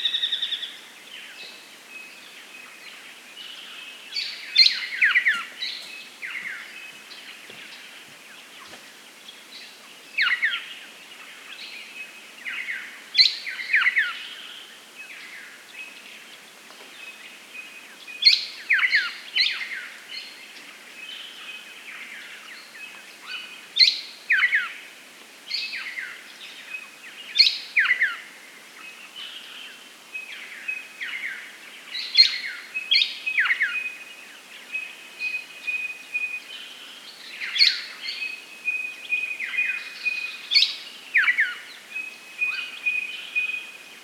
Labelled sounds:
White-plumed Honeyeater (Ptilotula penicillata)
- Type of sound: dawn song
- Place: Gilgai Wetland, Pilliga, New South Wales, Australia
- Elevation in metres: 220
- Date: 2020-06-28 06:00